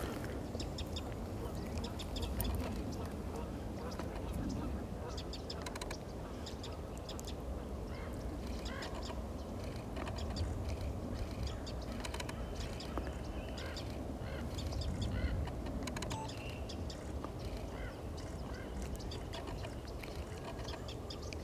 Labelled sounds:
Winter Wren (Troglodytes hiemalis)
- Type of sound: call